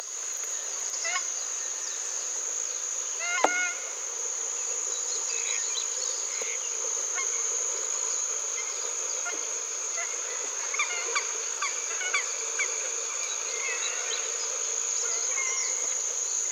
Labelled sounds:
Nene (Branta sandvicensis)
- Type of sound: call
- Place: Hanalei NWR, Kauai County, Hawaii, United States
- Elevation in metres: 10
- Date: 2019-10-09 12:49